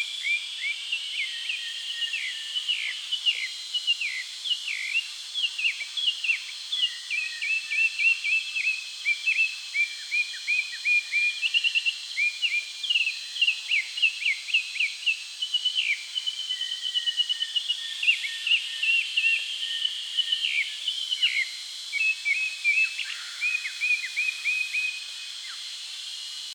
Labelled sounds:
Bearded Scrub Robin (Cercotrichas quadrivirgata)
- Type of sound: song